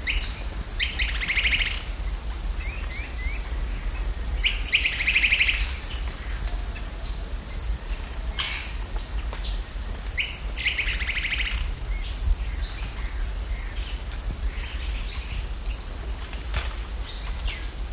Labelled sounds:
Brown-rumped Foliage-gleaner (Automolus melanopezus)
- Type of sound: song